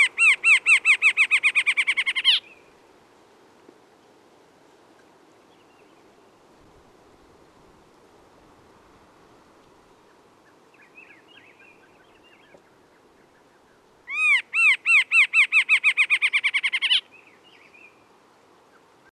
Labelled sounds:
Rufous-winged Antshrike (Thamnophilus torquatus)
- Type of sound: song